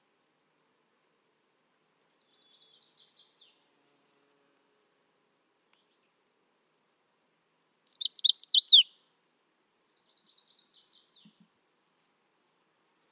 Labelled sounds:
Magnolia Warbler (Setophaga magnolia)
- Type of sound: song